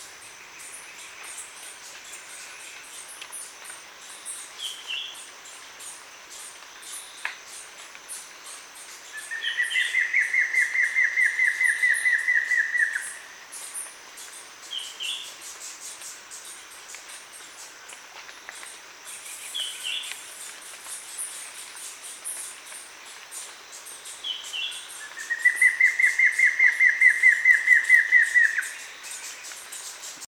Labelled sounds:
Giant Antshrike (Batara cinerea)
- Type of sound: song